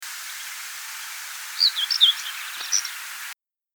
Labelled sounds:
Common Whitethroat (Curruca communis)
- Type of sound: song
- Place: Günzburg (near Ellzee), Schwaben, Bayern, Germany
- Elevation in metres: 480
- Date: 2018-05-08 08:30